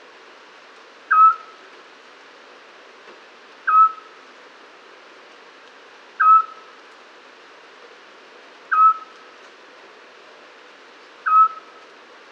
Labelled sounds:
Eurasian Scops Owl (Otus scops)
- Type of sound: song